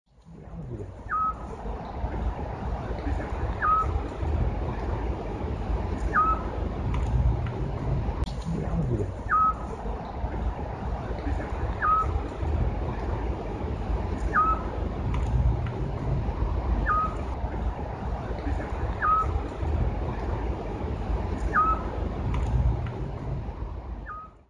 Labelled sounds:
Eurasian Scops Owl (Otus scops)
- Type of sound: song
- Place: Chaves, Vila Real, Portugal
- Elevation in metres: 350
- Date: 2016-03-12 19:30